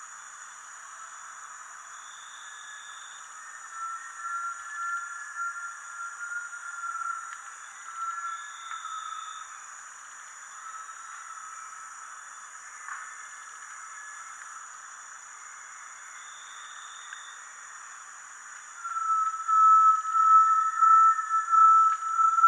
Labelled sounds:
Great Tinamou (Tinamus major)
- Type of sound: song